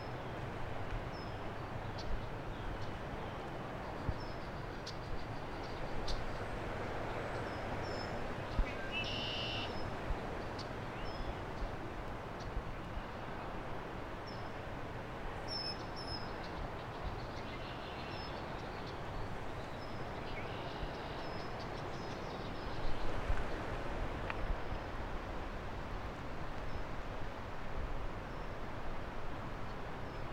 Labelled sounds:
Red-winged Blackbird (Agelaius phoeniceus)